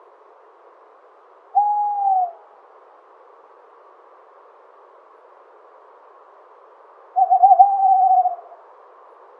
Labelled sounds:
Tawny Owl (Strix aluco)
- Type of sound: song
- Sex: male
- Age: adult
- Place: Timrå Municipality, Västernorrlands län, Sweden
- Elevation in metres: 60
- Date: 2020-03-11 21:00